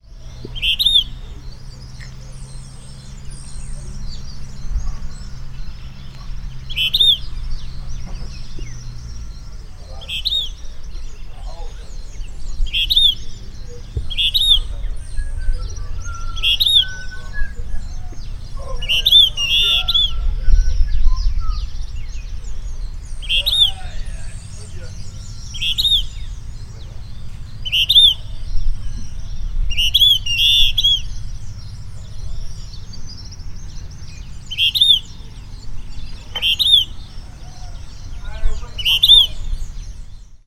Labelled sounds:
Yellow-bellied Elaenia (Elaenia flavogaster)
- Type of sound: song
- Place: Presidente Figueiredo, Amazonas, Brazil
- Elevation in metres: 170
- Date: 2016-11-11 05:00
- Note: In the middle of the village, early in the morning. Some traffic noise and people chattering in the background